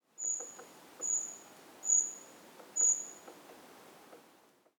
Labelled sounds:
Eurasian Treecreeper (Certhia familiaris)
- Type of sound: call
- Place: Gmina Krzemieniewo (near Bojanice), leszczyński, Wielkopolskie, Poland
- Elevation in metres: 100
- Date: 2021-08-08 19:04